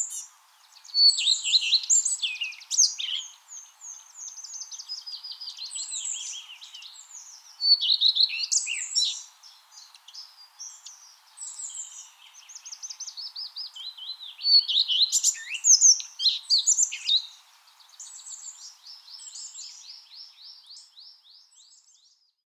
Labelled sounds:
Common Redstart (Phoenicurus phoenicurus)